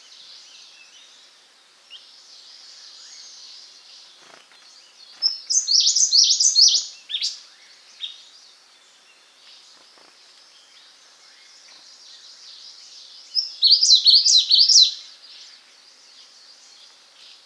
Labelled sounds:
Blyth's Leaf Warbler (Phylloscopus reguloides)
- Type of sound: song